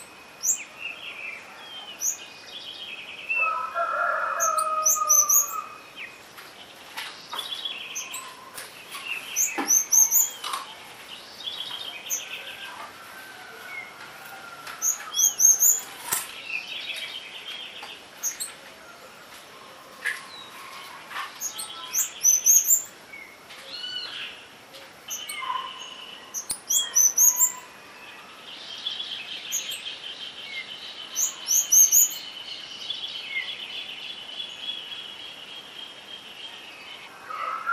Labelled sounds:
Crowned Slaty Flycatcher (Griseotyrannus aurantioatrocristatus)
- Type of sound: song